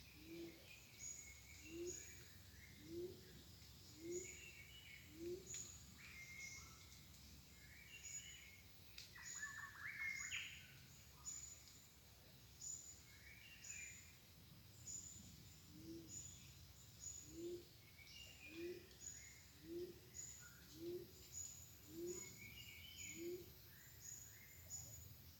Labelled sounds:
Superb Fruit Dove (Ptilinopus superbus)
- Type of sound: call
- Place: Black Mountain Road, Kuranda, Australia
- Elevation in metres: 340
- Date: 2019-12-30 07:22